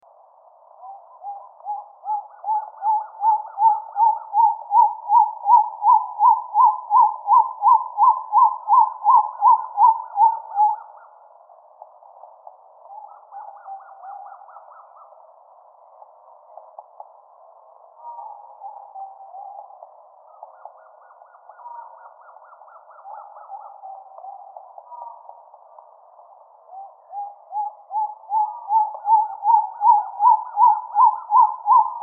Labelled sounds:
Black-tailed Trogon (Trogon melanurus)
- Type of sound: song
- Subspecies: macroura
- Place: Pipeline Road, Colon, Panama
- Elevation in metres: 100
- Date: 2005-06-02